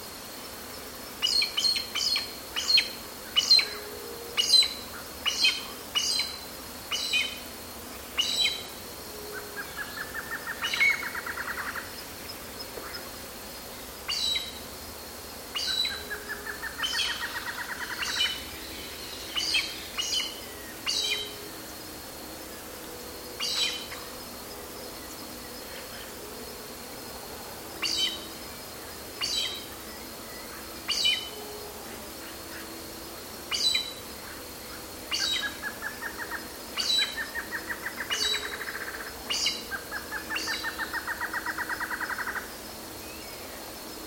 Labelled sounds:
Chestnut-eared Aracari (Pteroglossus castanotis)
- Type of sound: call, flight call
- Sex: male
- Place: Inajá, State of Paraná, Brazil
- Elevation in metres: 280
- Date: 2021-10-18 17:00